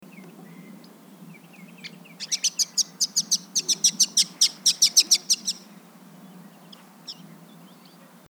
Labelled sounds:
Northern Mockingbird (Mimus polyglottos)
- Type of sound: call
- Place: Rocky Ford SWA, Otero Co., Colorado, United States
- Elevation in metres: 1300
- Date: 2017-06-03 13:18